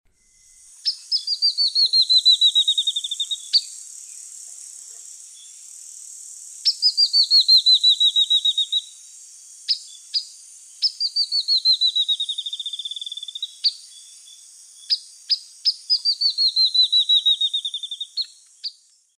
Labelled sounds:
Short-billed Leaftosser (Sclerurus rufigularis)
- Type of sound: call, song
- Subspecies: brunnescens
- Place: Orellana: 'Yuturi Lodge', s-bank Río Napo, Ecuador
- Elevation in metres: 220